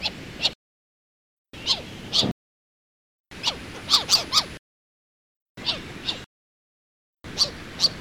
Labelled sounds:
Northern Jacana (Jacana spinosa)
- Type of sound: call
- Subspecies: spinosa
- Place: Alanje, Provincia de Chiriquí, Panama
- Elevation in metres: 0
- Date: 2018-07-12 09:39
- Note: Five cuts from individual female; one interjected note from male in third cut. Responded to playback along with male, sexed by large size and shape when compared to male. Edge of pond surrounded by cattle pasture